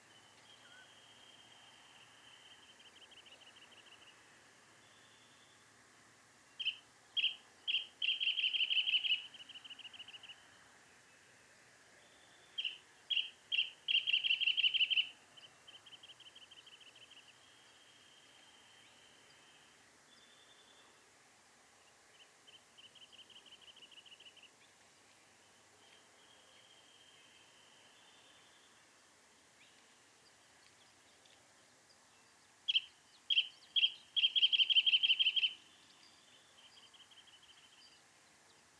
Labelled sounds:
Wrentit (Chamaea fasciata)
- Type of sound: song